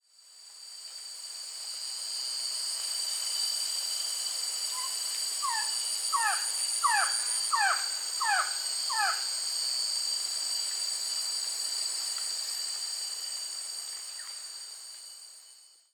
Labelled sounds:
Red-naped Trogon (Harpactes kasumba)
- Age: adult
- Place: Panti Bird Sanctuary, Johor, Malaysia
- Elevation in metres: 10
- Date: 2017-06-29 10:30